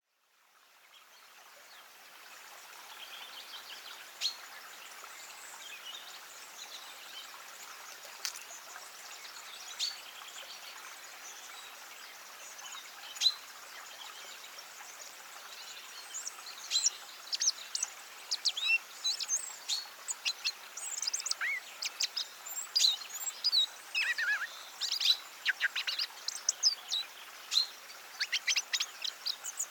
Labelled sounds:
Song Thrush (Turdus philomelos)
- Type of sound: subsong
- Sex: male
- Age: adult
- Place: Córdoba (near Santa María de Trassierra), Córdoba, Andalucía, Spain
- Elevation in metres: 360
- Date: 2020-02-04
- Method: in the hand
- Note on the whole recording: grabado en un arroyo temporal con bosque de ribera y típico matorral de zarza y otras especies